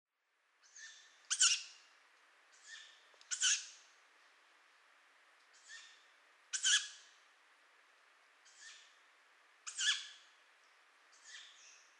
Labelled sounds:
Tawny Owl (Strix aluco)
- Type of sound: begging call
- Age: juvenile
- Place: Hayedo de Montegrande (near Páramo), Asturias, Principado de Asturias, Spain
- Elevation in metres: 1200
- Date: 2021-06-26 20:30